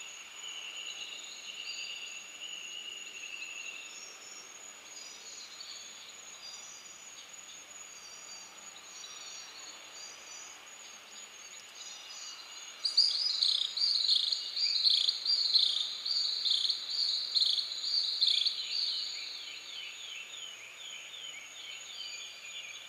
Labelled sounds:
Grey Kingbird (Tyrannus dominicensis)
- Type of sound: call